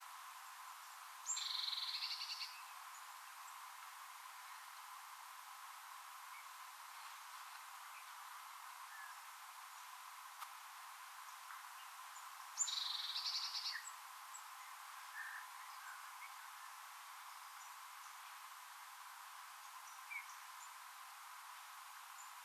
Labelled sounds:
Eurasian Blue Tit (Cyanistes caeruleus)
- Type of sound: alarm
- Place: Stadtwald Augsburg, WEST OF LANGES GERÄUMT, Germany
- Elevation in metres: 500
- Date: 2015-08-02 07:30
- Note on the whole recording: in mixed forest -- sound was trapped. -- background:"Cyanistes caeruleus>call-female"!(?)